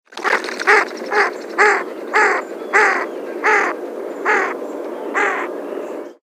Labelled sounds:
Ring-necked Duck (Aythya collaris)
- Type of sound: call
- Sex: female
- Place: Norristown, Montgomery County, Pennsylvania, United States
- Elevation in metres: 30
- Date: 2014-03-16 07:30